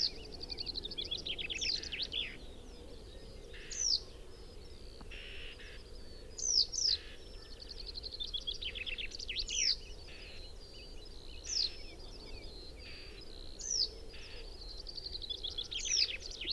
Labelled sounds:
Western Yellow Wagtail (Motacilla flava)